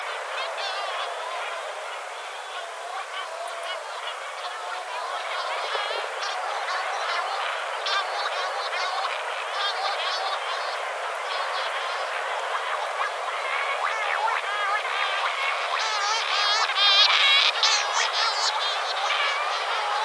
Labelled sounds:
Cory's Shearwater (Calonectris borealis)
- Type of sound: call, flight call, song
- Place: Punta de Garajau, Madeira, Portugal
- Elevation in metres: 80
- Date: 2014-08-01 22:15
- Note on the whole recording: calls of a number of birds at a breeding colony at night, given mostly in flight